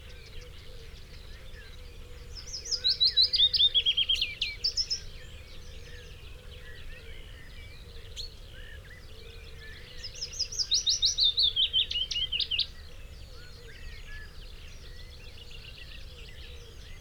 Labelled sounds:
Willow Warbler (Phylloscopus trochilus)
- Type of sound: song